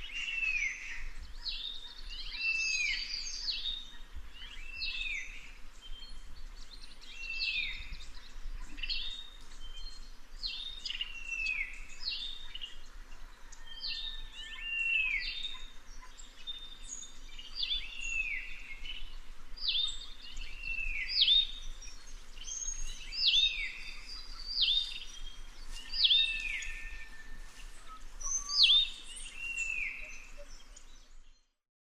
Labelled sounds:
Chestnut-sided Shrike-Vireo (Vireolanius melitophrys)
- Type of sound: song